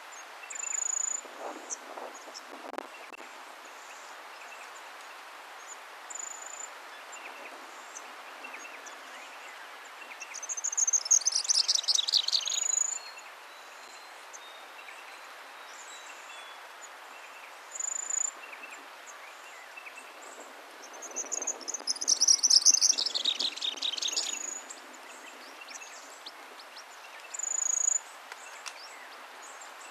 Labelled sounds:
Splendid Fairywren (Malurus splendens)
- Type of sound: song